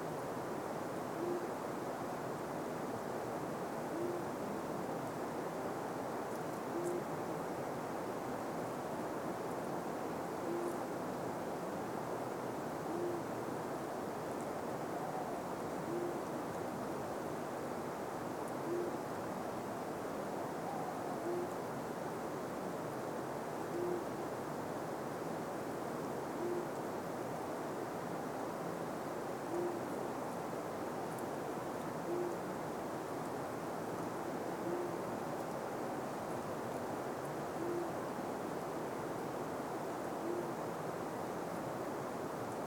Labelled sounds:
Long-eared Owl (Asio otus)
- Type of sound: song